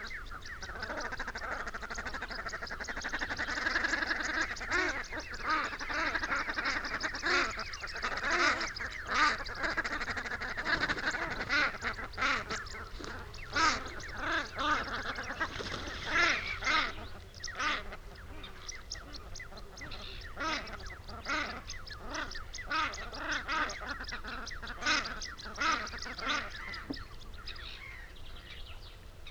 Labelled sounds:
Common Shelduck (Tadorna tadorna)
- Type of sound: call